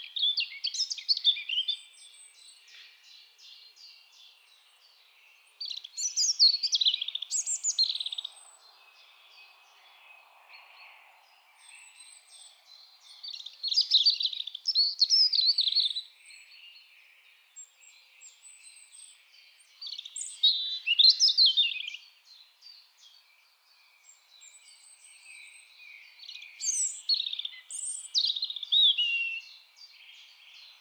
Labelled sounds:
European Robin (Erithacus rubecula)
- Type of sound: song